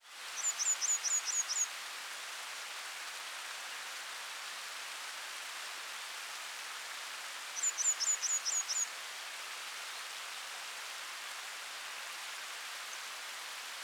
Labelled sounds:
Grey Wagtail (Motacilla cinerea)
- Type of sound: song
- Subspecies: cinerea
- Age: adult
- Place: Almaty, Karasay District, Almaty Province, Kazakhstan
- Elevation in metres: 1400
- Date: 2023-06-15 07:30